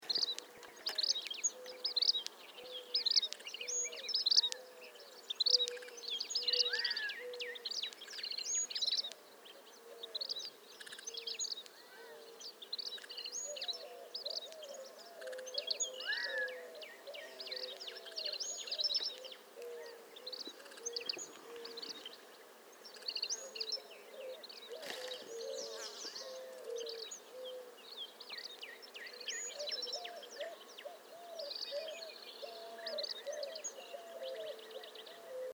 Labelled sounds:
Vermilion Flycatcher (Pyrocephalus obscurus)
- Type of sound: flight song, bill snaps
- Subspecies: flammeus
- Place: Silver Creek, Perilla Mountains, Cochise County, Arizona, United States
- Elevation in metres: 1300
- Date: 2020-05-10 09:00